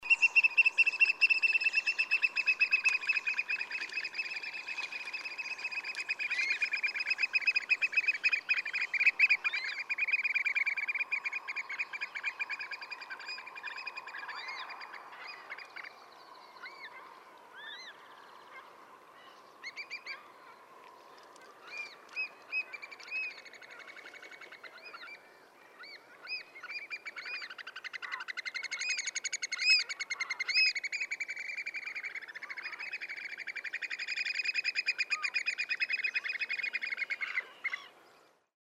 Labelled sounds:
American Oystercatcher (Haematopus palliatus)
- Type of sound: call
- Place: Quetalmahue, Chiloé, X Región, Chile
- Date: 2018-12-05 08:00